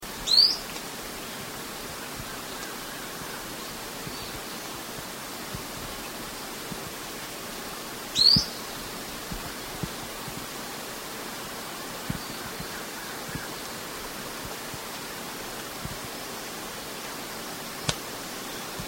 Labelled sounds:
Golden-browed Chat-Tyrant (Silvicultrix pulchella)
- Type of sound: call
- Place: Río Cedruni, Cotapata NP, La Paz 2000 -, Bolivia
- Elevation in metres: 2600
- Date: 1999-09-22